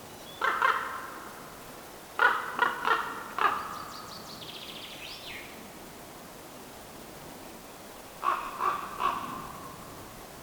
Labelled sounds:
Northern Raven (Corvus corax)
- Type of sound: call, flight call
- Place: Bellefontaine, Jura, Bourgogne-Franche-Comté, France
- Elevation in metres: 1100
- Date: 2021-04-23 07:00